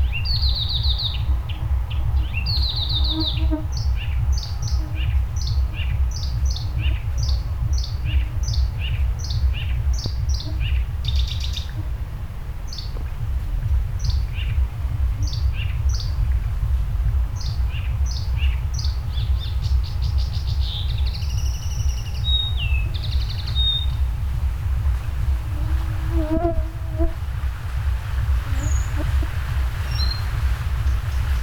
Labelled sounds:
Blyth's Reed Warbler (Acrocephalus dumetorum)
- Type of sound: song